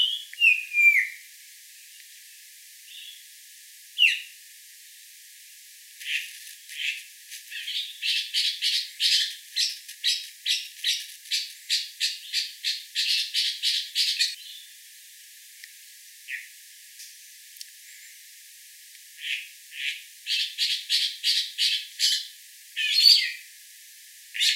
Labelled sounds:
Mocking Cliff Chat (Thamnolaea cinnamomeiventris)
- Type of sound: song